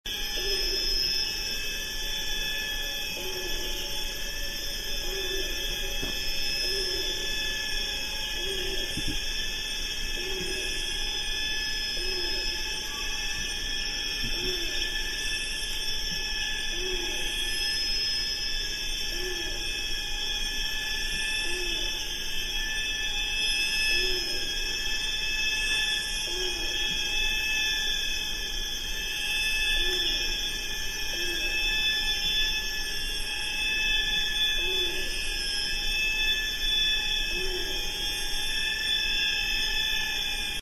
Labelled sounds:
Bornean Ground Cuckoo (Carpococcyx radiceus)
- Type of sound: call
- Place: Selinsing, Gunung Palung National Park, West Kalimantan, Borneo, Indonesia
- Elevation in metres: 60
- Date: 2000-09-01